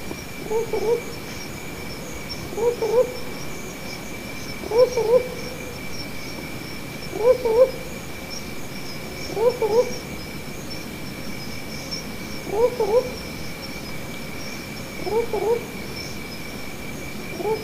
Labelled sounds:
Timor Boobook (Ninox fusca)
- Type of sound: call